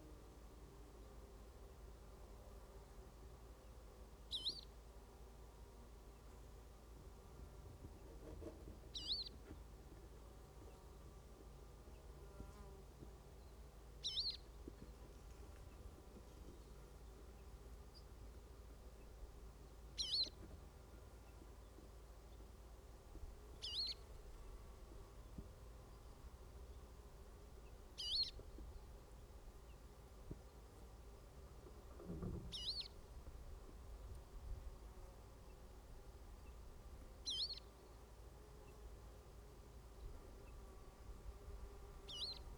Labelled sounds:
Rock Sparrow (Petronia petronia)
- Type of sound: call